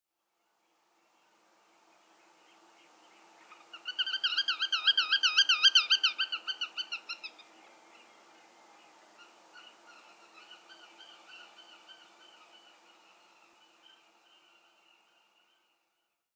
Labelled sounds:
Black-tailed Godwit (Limosa limosa)
- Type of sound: song
- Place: Oosterend Terschelling, Terschelling, Friesland, Netherlands
- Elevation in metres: 0
- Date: 2018-05-20 01:34